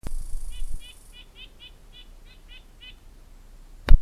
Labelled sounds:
Red-breasted Nuthatch (Sitta canadensis)
- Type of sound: call
- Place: Halifax, Halifax Regional Municipality, Nova Scotia, Canada
- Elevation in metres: 20
- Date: 2017-09-18 17:00